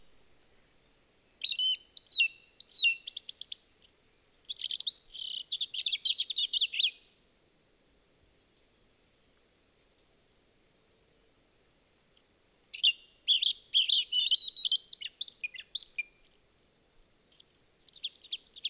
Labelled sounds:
Yellow-legged Thrush (Turdus flavipes)
- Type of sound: song
- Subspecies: flavipes
- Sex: male
- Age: adult
- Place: Poções, State of Bahia, Brazil
- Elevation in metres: 950
- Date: 2023-03-03 6:55